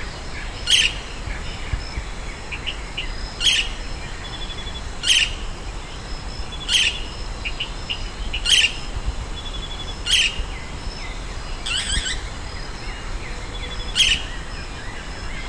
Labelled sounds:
Boat-billed Flycatcher (Megarynchus pitangua)
- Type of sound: dawn song